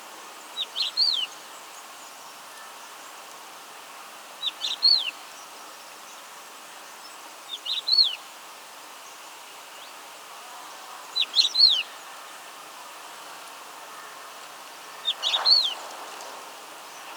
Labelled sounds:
Thekla's Lark (Galerida theklae)
- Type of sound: flight call
- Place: Port-Vendres, Pyrénées-Orientales, Occitanie, France
- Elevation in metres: 50
- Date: 2018-05-20 06:30